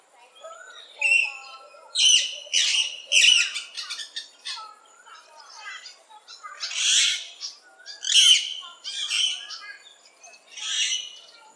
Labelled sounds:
Alexandrine Parakeet (Psittacula eupatria)
- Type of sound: call
- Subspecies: siamensis
- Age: adult
- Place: Ko Kret (near Tambon Ko Kret), Amphoe Pak Kret, Chang Wat Nonthaburi, Thailand
- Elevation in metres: 0
- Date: 2024-01-18 17:15
- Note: Coming to roost alongside other parakeets including Red-breasted & Rose-ringed